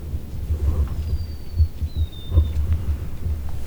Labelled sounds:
Buff-breasted Mountain Tanager (Dubusia taeniata)
- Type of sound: song
- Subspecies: taeniata
- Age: adult
- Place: Parque Ecológico Pionono Sopó, Cundinamarca, Colombia
- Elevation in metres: 3200
- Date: 2021-08-24 09:30